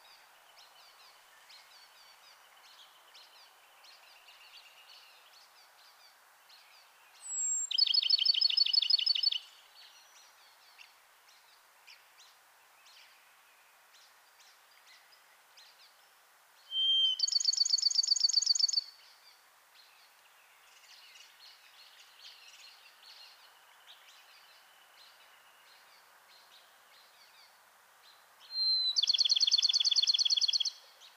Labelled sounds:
Bachman's Sparrow (Peucaea aestivalis)
- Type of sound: song